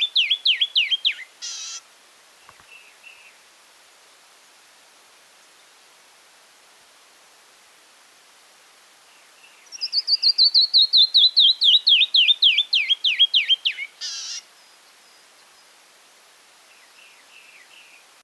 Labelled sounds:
Canyon Wren (Catherpes mexicanus)
- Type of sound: song